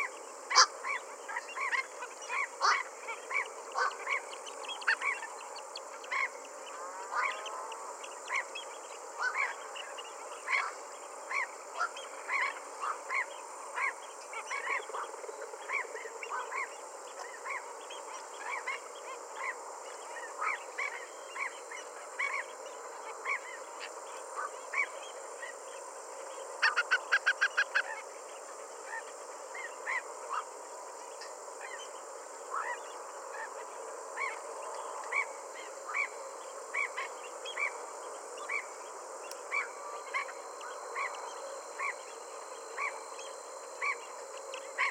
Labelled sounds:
Black-crowned Night Heron (Nycticorax nycticorax)
- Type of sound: call